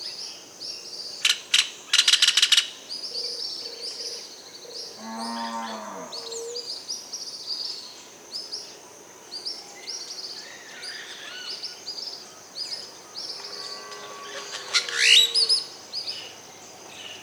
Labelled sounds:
Great-tailed Grackle (Quiscalus mexicanus)
- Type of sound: call, song
- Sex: male
- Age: adult
- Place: La Virgen, Sarapiqui, Heredia Province, Costa Rica
- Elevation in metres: 190
- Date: 2024-02-05 06:30